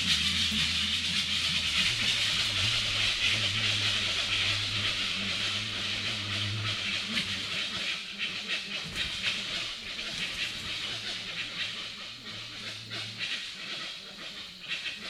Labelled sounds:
Grey-winged Trumpeter (Psophia crepitans)